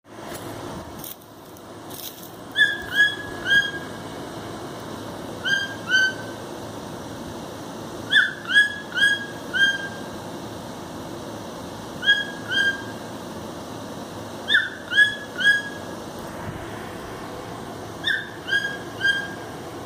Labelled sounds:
White-throated Toucan (Ramphastos tucanus)
- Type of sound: song
- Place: Tefé, Amazonas, Brazil
- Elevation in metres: 60
- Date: 2016-09-20 16:00